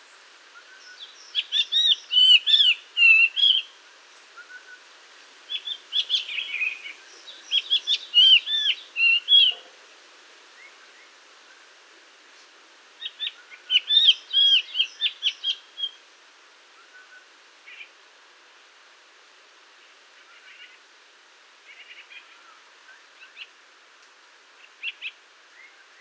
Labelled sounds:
Black-winged Cuckooshrike (Lalage melaschistos)
- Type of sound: song
- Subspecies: intermedia
- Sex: male
- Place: Pak Sha O, Sai Kung District, New Territories, Hong Kong, China
- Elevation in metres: 70
- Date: 2020-04-13 08:30
- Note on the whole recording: Edge of evergreen broadleaf secondary forest. Normalised, 8dB NR, 12dB HP 800Hz